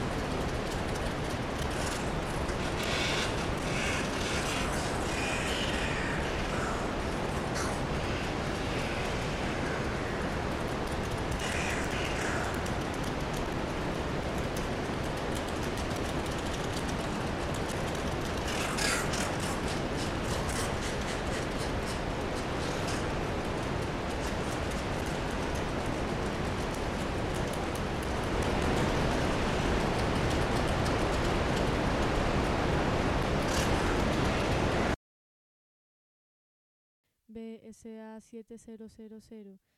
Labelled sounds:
Oilbird (Steatornis caripensis)